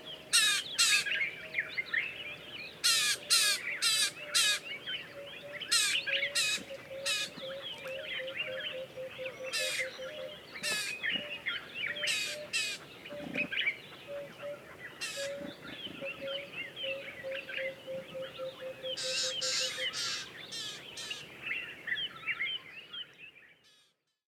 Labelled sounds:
Rattling Cisticola (Cisticola chiniana)
- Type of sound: call